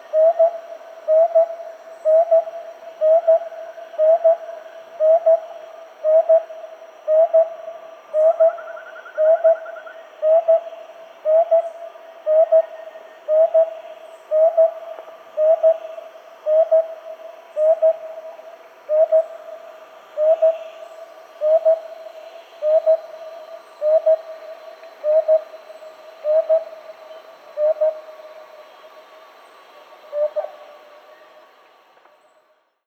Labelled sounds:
Golden-whiskered Barbet (Psilopogon chrysopogon)
- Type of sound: song